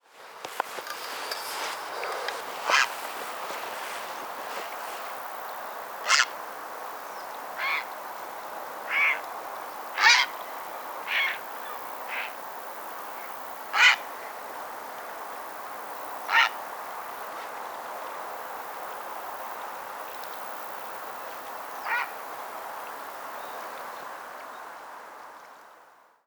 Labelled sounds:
Grey Heron (Ardea cinerea)
- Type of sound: flight call
- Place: West Rise Marsh, Eastbourne, East Sussex, England, United Kingdom
- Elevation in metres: 0
- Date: 2023-09-14 07:00
- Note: group of nine birds in flight